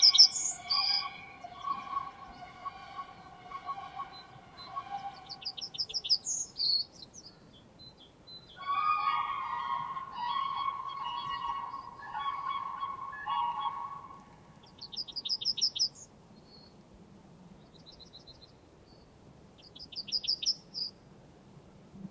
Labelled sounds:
Yellowhammer (Emberiza citrinella)
- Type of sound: song